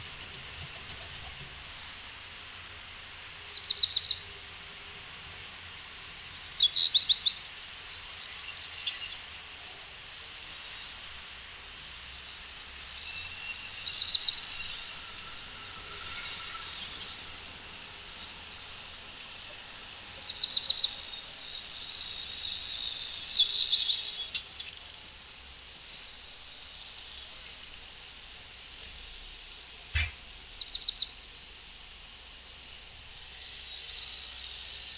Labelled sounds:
Black Redstart (Phoenicurus ochruros)
- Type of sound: song